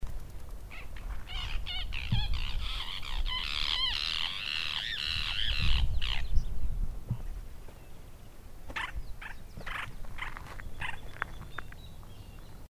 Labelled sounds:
Brown Cacholote (Pseudoseisura lophotes)
- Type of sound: song
- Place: Aeropuerto de la ciudad de San Luis, San Luis, Argentina
- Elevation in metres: 400
- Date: 2012-02-06